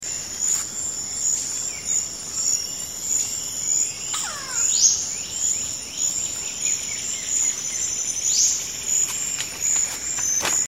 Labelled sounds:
Red-necked Woodpecker (Campephilus rubricollis)
- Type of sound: call
- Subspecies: olallae
- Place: Paragominas, PA, Brazil, Bacia 100
- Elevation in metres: 100
- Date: 2010-09-08 05:59
- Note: selectively logged primary forest